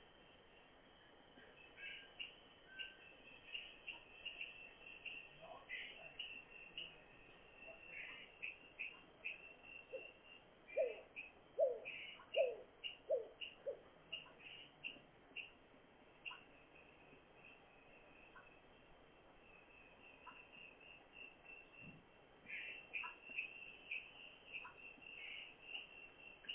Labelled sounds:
Mottled Owl (Strix virgata)
- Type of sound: song